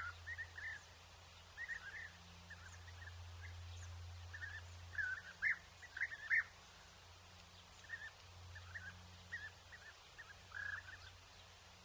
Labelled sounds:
European Bee-eater (Merops apiaster)